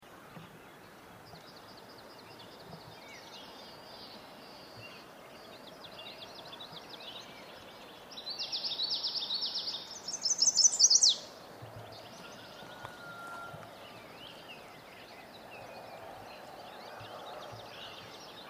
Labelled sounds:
Chestnut-sided Warbler (Setophaga pensylvanica)
- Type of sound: song
- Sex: male
- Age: adult
- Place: Harmony (near Panama), Chautauqua County, New York, United States
- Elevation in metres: 440
- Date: 2021-05-16 07:00
- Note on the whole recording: No filtering, normalizing nor noise reduction used. Background Species: Common Yellowthroat, Baltimore Oriole, Gray Catbird, Great-crested Flycatcher, Northern Cardinal, American Crow, House Wren, Blue Jay